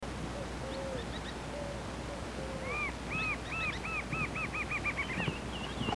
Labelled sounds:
Rufous-winged Antshrike (Thamnophilus torquatus)
- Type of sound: song
- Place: Serra da Canastra, Minas Gerais, Brazil
- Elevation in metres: 1400
- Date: 2006-07-24 09:00
- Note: Answer to play back